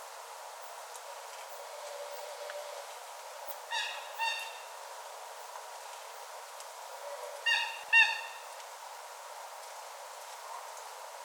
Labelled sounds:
Eurasian Coot (Fulica atra)
- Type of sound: flight call
- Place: tuin Guus, Amsterdam, Laplacestraat, Netherlands
- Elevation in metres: 0
- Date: 2019-08-30 01:25